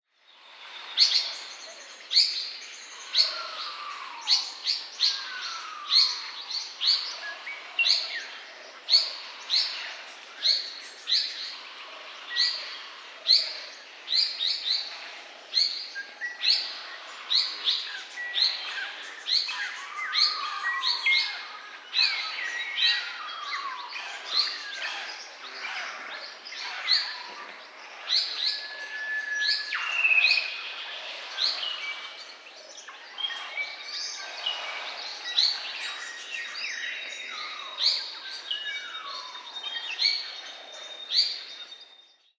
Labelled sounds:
Australian Logrunner (Orthonyx temminckii)
- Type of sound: song
- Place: Enfield State Forest, New South Wales, Australia
- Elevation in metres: 1100
- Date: 2020-06-26 07:00